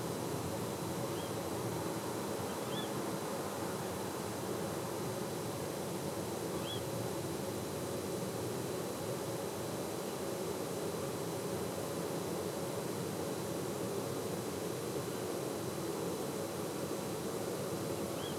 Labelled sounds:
Tawny Owl (Strix aluco)
- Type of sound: call